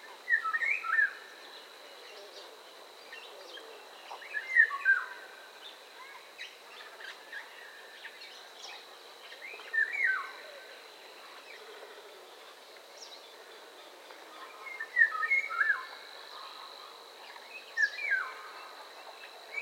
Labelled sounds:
Eurasian Golden Oriole (Oriolus oriolus)
- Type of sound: song